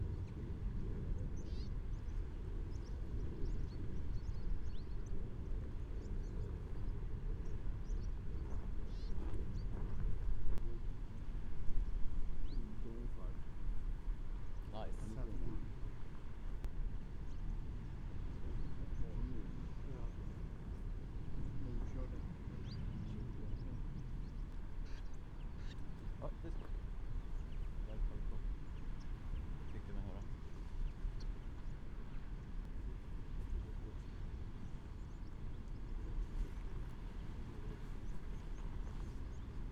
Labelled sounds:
Little Bunting (Emberiza pusilla)
- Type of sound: call, flight call
- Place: Nabben, Skanör-Falsterbo, Vellinge Municipality, Skåne County, Sweden
- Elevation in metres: 0
- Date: 2023-10-02 07:20
- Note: A composite of all little bunting recordings from the morning. Heard from 07 AM until 07:20, when it finally probably migrated?